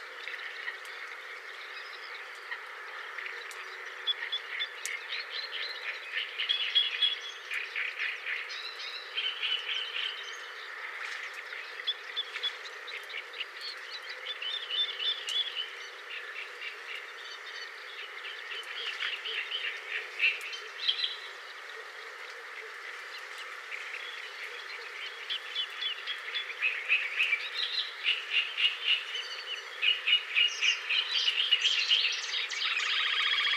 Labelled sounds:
Great Reed Warbler (Acrocephalus arundinaceus)
- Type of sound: song